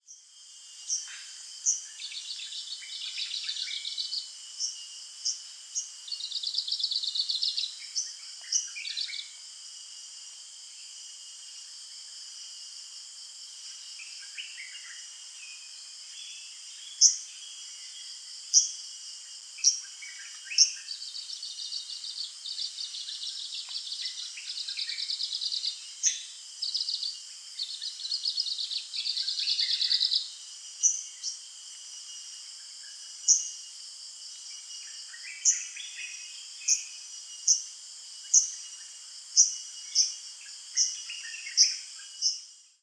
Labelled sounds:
Arctic Warbler (Phylloscopus borealis)
- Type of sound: call, subsong
- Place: Chek Jawa, Pulau Ubin, Singapore
- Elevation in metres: 30
- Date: 2021-04-11 08:30